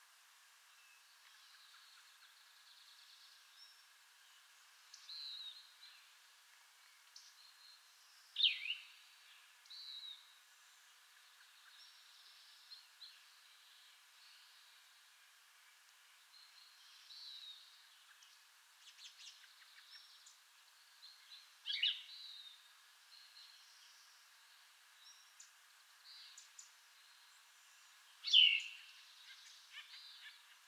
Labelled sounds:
Plumbeous Vireo (Vireo plumbeus)
- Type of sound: song